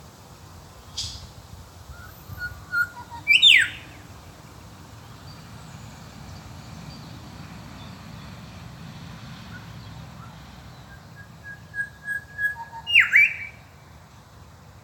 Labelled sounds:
Grey Shrikethrush (Colluricincla harmonica)
- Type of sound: song
- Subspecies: harmonica
- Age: adult
- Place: Aspley, Brisbane City, Queensland, Australia
- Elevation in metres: 30
- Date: 2020-03-15 06:48